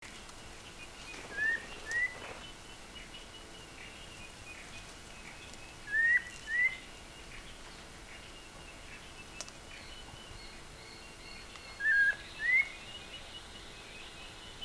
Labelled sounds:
Santa Marta Antpitta (Grallaria bangsi)
- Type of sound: song
- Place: above RNA El Dorado, Sierra de Santa Marta, Magdalena, Colombia
- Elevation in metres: 2450
- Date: 2010-02-08 12:00